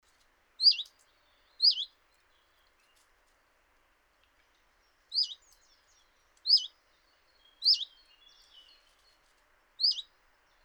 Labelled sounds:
Common Chiffchaff (Phylloscopus collybita)
- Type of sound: call
- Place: Ter Doest, Brugge, West-Vlaanderen, Belgium
- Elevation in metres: 0
- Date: 2017-04-04
- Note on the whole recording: sweeoo call